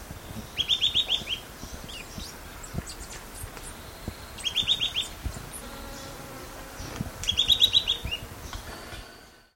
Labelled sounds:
Orange-bellied Manakin (Lepidothrix suavissima)
- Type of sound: song
- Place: La Escalera, Bolívar, Venezuela
- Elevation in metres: 1400
- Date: 2015-02-11 00:00